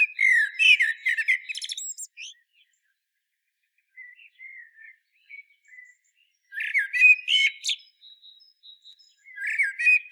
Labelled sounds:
Common Blackbird (Turdus merula)
- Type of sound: song